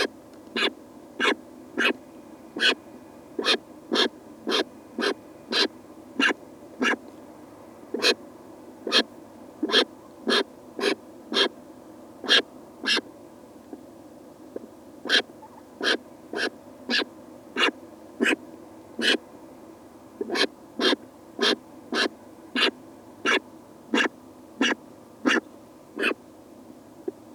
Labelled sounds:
Snow Petrel (Pagodroma nivea)
- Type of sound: call